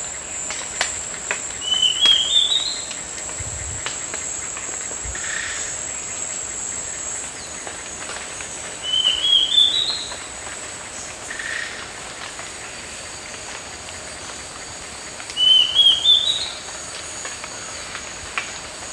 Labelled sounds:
Northern Chestnut-tailed Antbird (Sciaphylax castanea)
- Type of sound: song